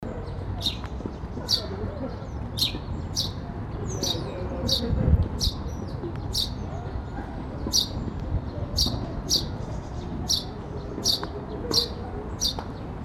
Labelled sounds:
House Sparrow (Passer domesticus)
- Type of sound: call
- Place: Senamiestis Eldership (near Vilnius), Vilniaus miesto savivaldybė, Vilniaus apskritis, Lithuania
- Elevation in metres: 100
- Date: 2019-09-07 13:30